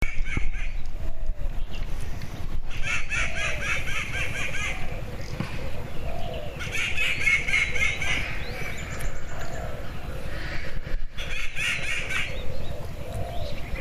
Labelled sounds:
Rufous Treepie (Dendrocitta vagabunda)
- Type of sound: call
- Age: adult
- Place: Wakema (near Shwelaung), Myaungmya, Ayeyarwady, Myanmar
- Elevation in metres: 0
- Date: 2023-01-24 08:30